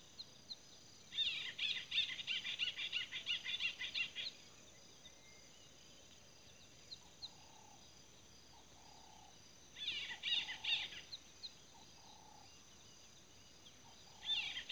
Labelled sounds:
Black-lored Babbler (Turdoides sharpei)
- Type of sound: call